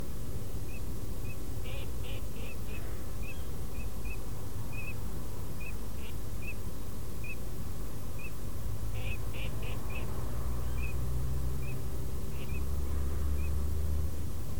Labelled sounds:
Eurasian Teal (Anas crecca)
- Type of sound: flight call, nocturnal flight call
- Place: Great Britain (near Hunmanby), North Yorkshire, England, United Kingdom
- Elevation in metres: 60
- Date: 2021-04-20 02:31